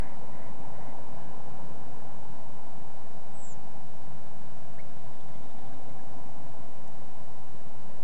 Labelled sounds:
Redwing (Turdus iliacus)
- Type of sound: nocturnal flight call
- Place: Ballyvoge, Cork, County Cork, Ireland
- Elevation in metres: 50
- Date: 2021-10-10 04:00